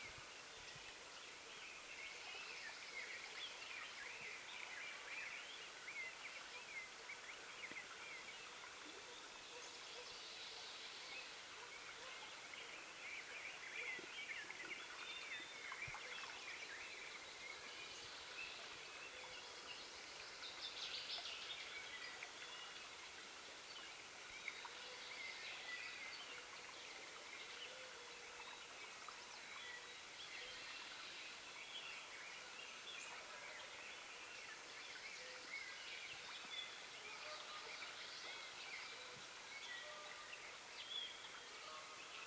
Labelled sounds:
Northern Waterthrush (Parkesia noveboracensis)
- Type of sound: song